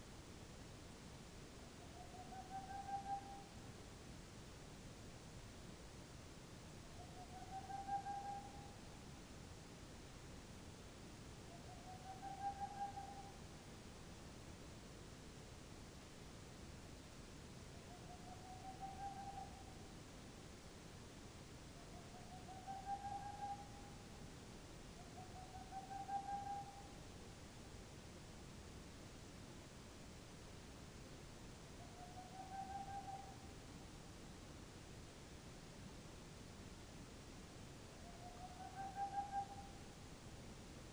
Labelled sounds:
Boreal Owl (Aegolius funereus)
- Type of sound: song